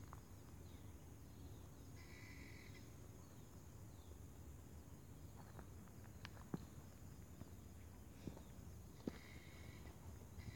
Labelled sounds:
Helmeted Guineafowl (Numida meleagris)
- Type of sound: call
- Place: Stellenbosch (near Stellenbosch Farms), Cape Winelands, Western Cape, South Africa
- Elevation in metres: 280
- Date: 2016-01-05 08:00
- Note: This call was recorded on Mooiplaas Nature Reserve on January 5th, 2016. Weather was warm with little wind